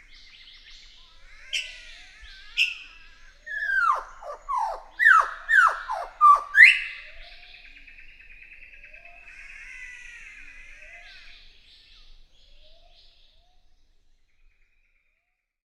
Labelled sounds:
Albert's Lyrebird (Menura alberti)
- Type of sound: song